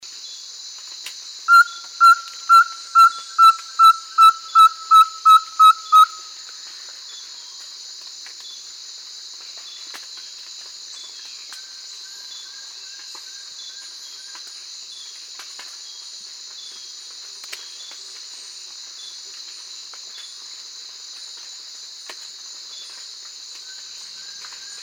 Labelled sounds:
Rusty-belted Tapaculo (Liosceles thoracicus)
- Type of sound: Song
- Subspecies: dugandi
- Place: Brazil Reserva Natural Palmarí, Rio Javarí, AM, Brazil
- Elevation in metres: 80
- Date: 2003-09-19 07:10